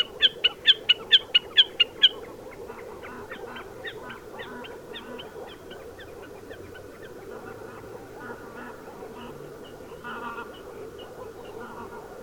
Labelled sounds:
Common Snipe (Gallinago gallinago)
- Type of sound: song